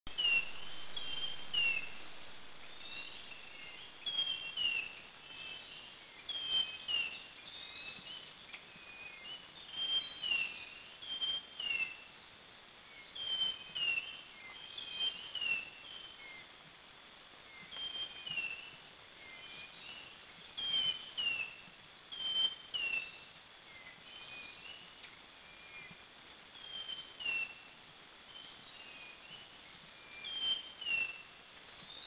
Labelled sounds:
White-eared Tailorbird (Orthotomus cinereiceps)
- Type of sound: song
- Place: Baluno Station, Zamboanga Watershed, Mindanao, Philippines
- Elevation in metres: 790
- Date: 2011-09-04